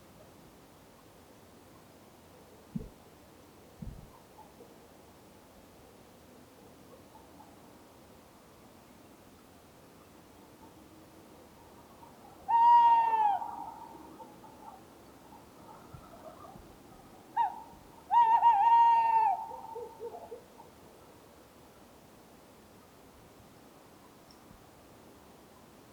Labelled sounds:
Tawny Owl (Strix aluco)
- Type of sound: song